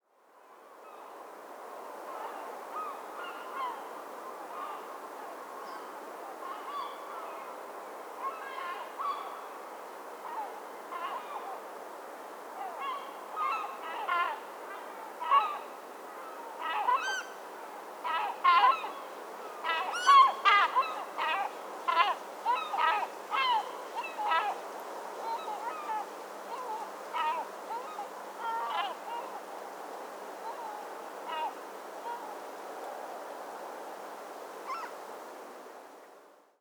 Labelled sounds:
European Herring Gull (Larus argentatus)
- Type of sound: flight call, nocturnal flight call
- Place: Tartu, Tartu City, Tartu maakond, Estonia
- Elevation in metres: 70
- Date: 2023-08-02 00:30